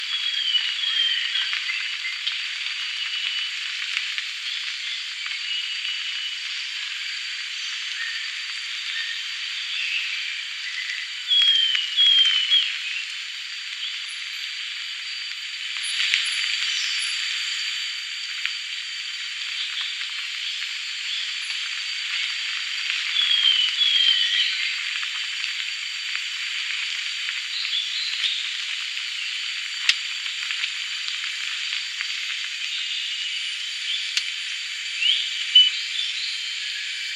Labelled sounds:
Grey-headed Babbler (Stachyris poliocephala)
- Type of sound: call, subsong
- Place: Panti Bird Sanctuary, Johor, Malaysia
- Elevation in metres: 10
- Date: 2023-06-11 10:30